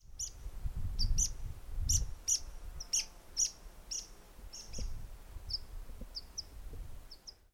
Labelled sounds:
Water Pipit (Anthus spinoletta)
- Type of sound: flight call
- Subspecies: blakistoni
- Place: Almaty, Karasay District, Almaty Province, Kazakhstan
- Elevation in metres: 2800
- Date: 2017-06-26 12:30
- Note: Flight call of agitated adult with young in vicinity; presumed one of same individuals as recorded on previous day (see XC378864)